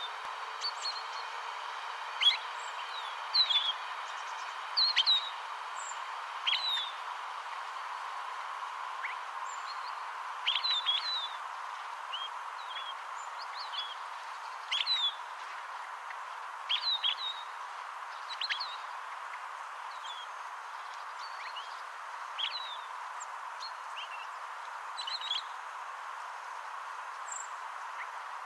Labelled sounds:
Pine Grosbeak (Pinicola enucleator)